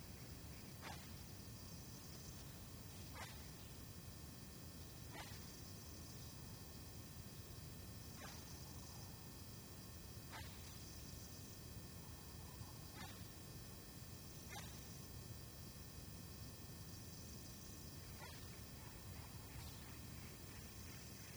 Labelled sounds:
Halmahera Paradise-crow (Lycocorax pyrrhopterus)
- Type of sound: call